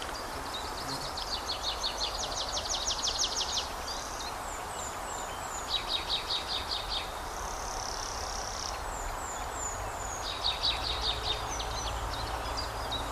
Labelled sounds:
Tree Pipit (Anthus trivialis)
- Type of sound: song
- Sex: male
- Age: adult
- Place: Réserve Naturelle Régionale des "Landes, Prairies et Etangs de Plounérin" (near Plounérin), Côtes-d'Armor, Bretagne, France
- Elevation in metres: 180
- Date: 2020-06-23 12:30